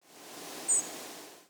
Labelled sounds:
European Robin (Erithacus rubecula)
- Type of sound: nocturnal flight call
- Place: Cordes-sur-Ciel, Tarn, Occitanie, France
- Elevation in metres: 280
- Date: 2021-09-24 05:40
- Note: High-pass filtered (1000Hz, 6dB). sd702 + clippy em272 + 30cm parabola